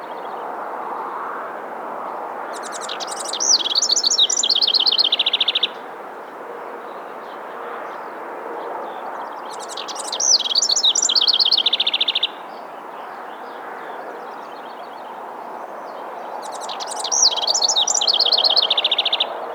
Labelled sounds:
House Wren (Troglodytes aedon)
- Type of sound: song